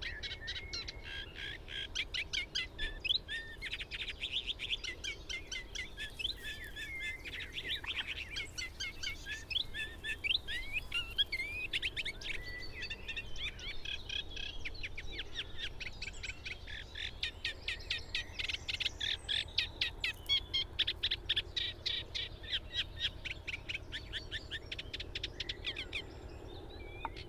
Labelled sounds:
Eurasian Reed Warbler (Acrocephalus scirpaceus)
- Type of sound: song